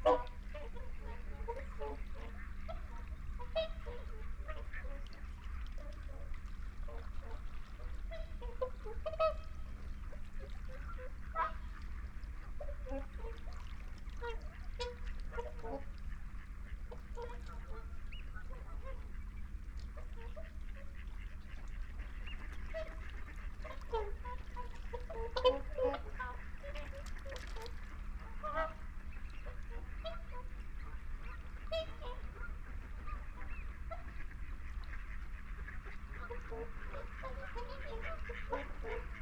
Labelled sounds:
Whooper Swan (Cygnus cygnus)